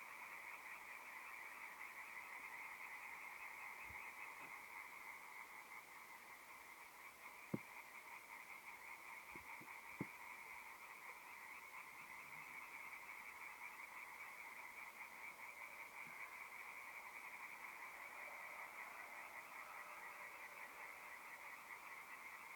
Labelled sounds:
Spotted Crake (Porzana porzana)
- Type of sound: song